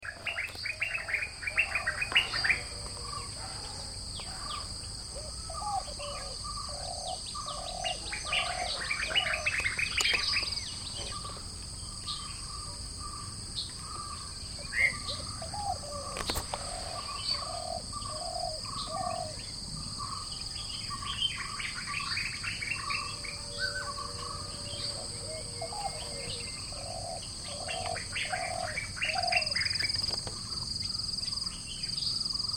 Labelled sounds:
White-browed Bulbul (Pycnonotus luteolus)
- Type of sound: call
- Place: Manipal, India
- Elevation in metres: 117
- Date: 2011-12-04 08:25